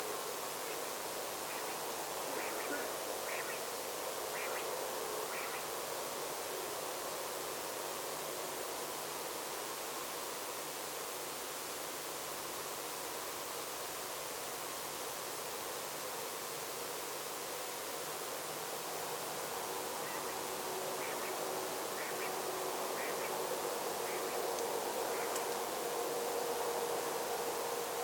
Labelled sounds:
Common Quail (Coturnix coturnix)
- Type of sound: flight call
- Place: Amersfoort, Graaf Janlaan, Utrecht, Netherlands
- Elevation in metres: 10
- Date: 2019-05-24 03:38